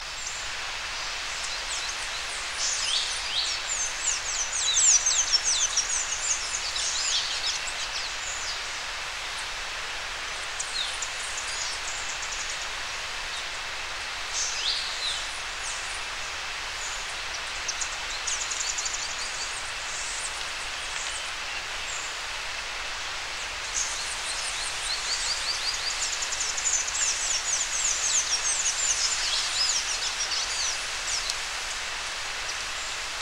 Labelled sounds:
Blue-grey Tanager (Thraupis episcopus)
- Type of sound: song
- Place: Lacanja, Chiapas, Mexico
- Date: 2003-04-09 17:00
- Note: ID certainty 100%. (Archiv. tape 163 side A track 43 seq. A)